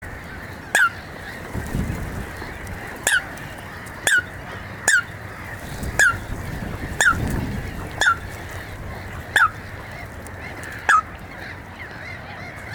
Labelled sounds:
Eurasian Coot (Fulica atra)
- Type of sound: call
- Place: Alatyrsky District, Chuvashia, Russian Federation
- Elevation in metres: 80
- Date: 2016-04-10 05:00